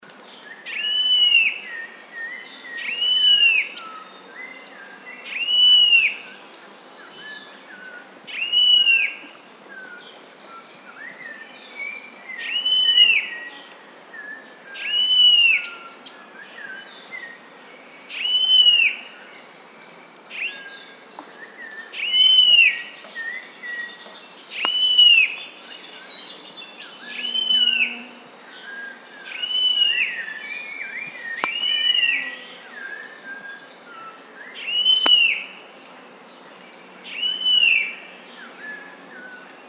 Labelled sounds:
Chestnut-sided Shrike-Vireo (Vireolanius melitophrys)
- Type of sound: song
- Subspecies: crossini
- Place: La Soledad, Oaxaca, Mexico
- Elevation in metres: 1460
- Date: 2009-03-23 08:57